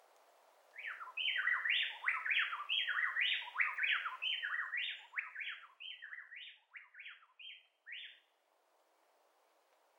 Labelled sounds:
Plain-tailed Wren (Pheugopedius euophrys)
- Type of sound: duet
- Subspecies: longipes
- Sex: female, male
- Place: Baeza, Quijos, Napo, Ecuador
- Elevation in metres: 2100
- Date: 2016-02-01 11:00